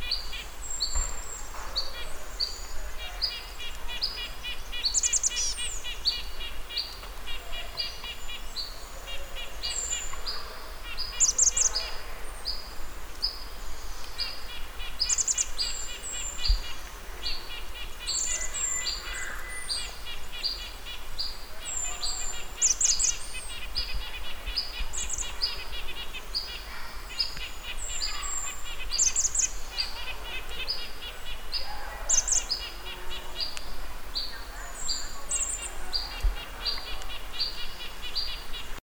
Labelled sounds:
Hammond's Flycatcher (Empidonax hammondii)
- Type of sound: call